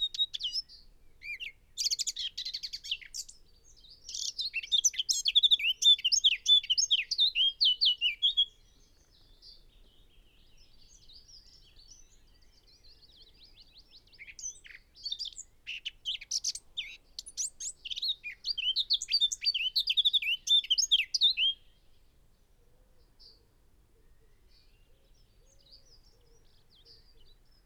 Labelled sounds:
Eurasian Blackcap (Sylvia atricapilla)
- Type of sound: song